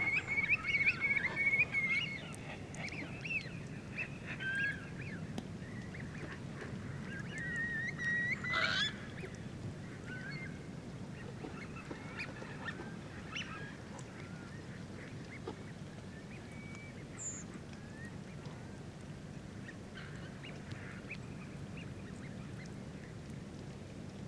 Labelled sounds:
Eurasian Curlew (Numenius arquata)
- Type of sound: flight call